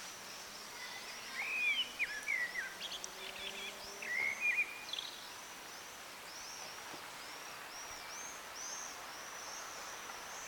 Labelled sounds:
Common Swift (Apus apus)